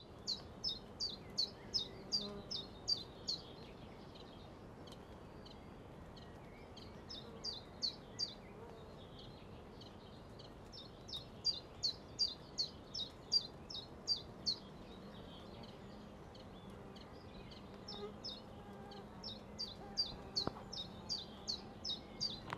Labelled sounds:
Common Chiffchaff (Phylloscopus collybita)
- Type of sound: song
- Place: Ustya, Mykolaivs'kyi district, L'vivs'ka oblast, Ukraine
- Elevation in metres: 260
- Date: 2021-06-06 11:30